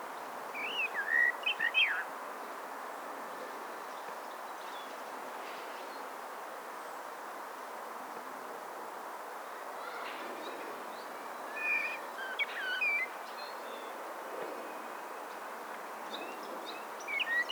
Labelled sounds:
Common Blackbird (Turdus merula)
- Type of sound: song
- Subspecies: merula
- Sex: male
- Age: adult
- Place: Paris, Arrondissement de Paris, Île-de-France, France
- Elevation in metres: 50
- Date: 2020-03-03 15:00
- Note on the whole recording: Bird singing from a post in a public park. Background noise: traffic, airplanes Edits: -6dB HPF at 1200Hz Equipment: Sennheiser ME66 + Olympus LS-12